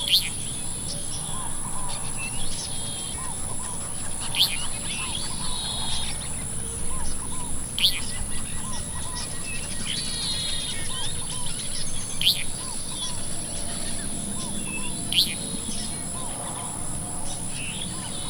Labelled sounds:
Pied Water Tyrant (Fluvicola pica)